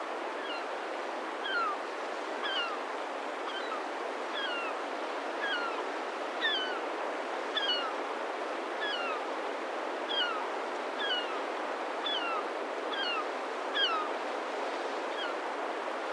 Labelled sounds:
European Herring Gull (Larus argentatus)
- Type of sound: call
- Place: Gedser, Kroghage, Denmark
- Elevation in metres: 3
- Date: 2017-11-04 07:01